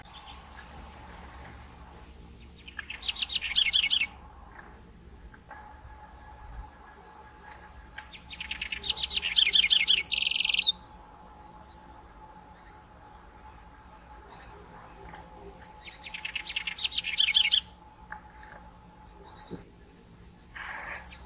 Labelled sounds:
House Wren (Troglodytes aedon)
- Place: Maldonado, Maldonado, Departamento de Maldonado, Uruguay
- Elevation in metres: 21
- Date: 2021-10-18 17:00